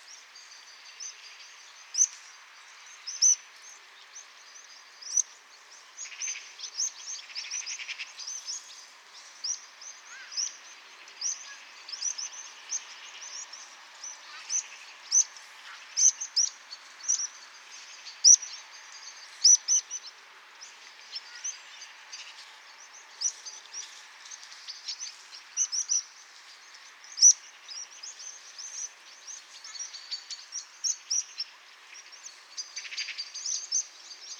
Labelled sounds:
Water Pipit (Anthus spinoletta)
- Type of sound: flight call